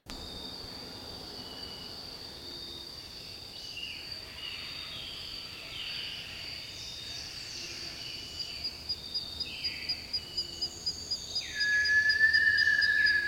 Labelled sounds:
Little Tinamou (Crypturellus soui)
- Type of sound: song
- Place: Reserva privada Yotoco, Yotoco, Valle del Cauca, Colombia
- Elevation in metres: 1400
- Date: 2003-02-12